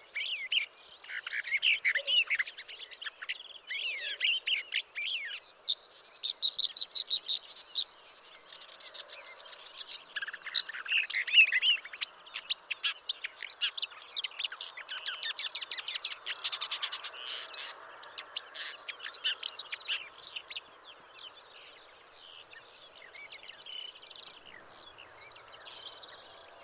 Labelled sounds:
Woodchat Shrike (Lanius senator)
- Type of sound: song